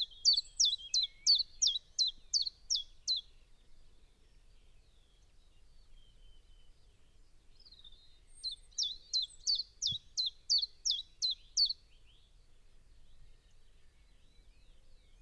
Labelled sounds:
Common Chiffchaff (Phylloscopus collybita)
- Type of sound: song